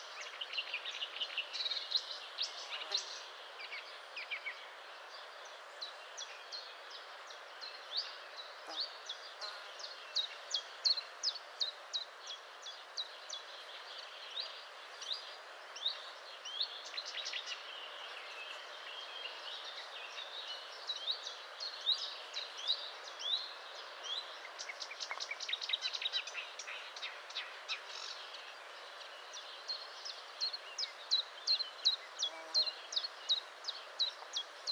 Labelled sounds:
Marsh Warbler (Acrocephalus palustris)
- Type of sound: song